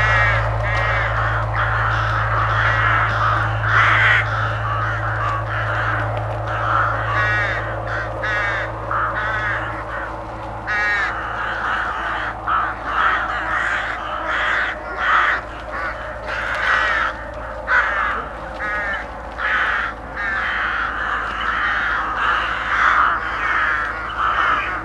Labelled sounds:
Rook (Corvus frugilegus)
- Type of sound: call